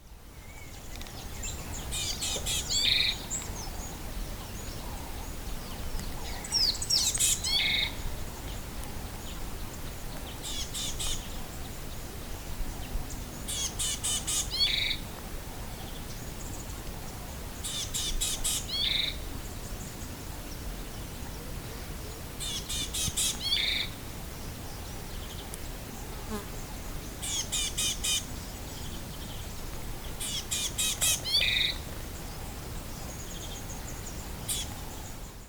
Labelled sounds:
Rattling Cisticola (Cisticola chiniana)
- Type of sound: song
- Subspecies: fortis
- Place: Chaminuka Lodge, Central Province, Zambia
- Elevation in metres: 1100
- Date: 2013-03-09 14:45